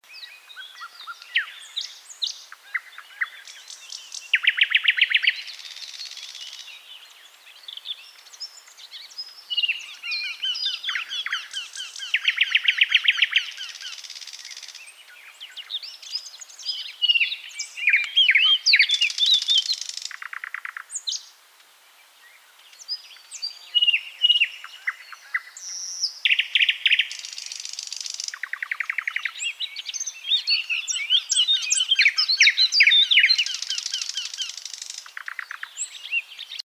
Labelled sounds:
Thrush Nightingale (Luscinia luscinia)
- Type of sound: song
- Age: adult
- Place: Way N of "Schwedter Querfahrt" from Lock to Oder, Germany
- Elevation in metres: 0
- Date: 2021-05-16 10:21